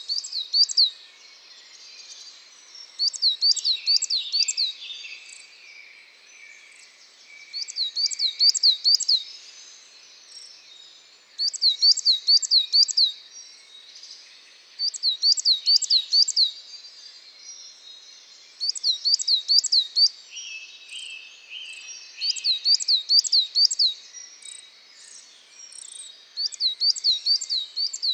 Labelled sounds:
Coal Tit (Periparus ater)